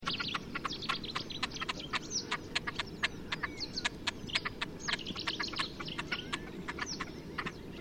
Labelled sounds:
Great Crested Grebe (Podiceps cristatus)
- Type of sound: call
- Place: Pantà de l'Arrós, Segrià, Catalunya, Spain
- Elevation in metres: 240
- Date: 2016-03-23 08:53
- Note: A pair of birds calling during courtship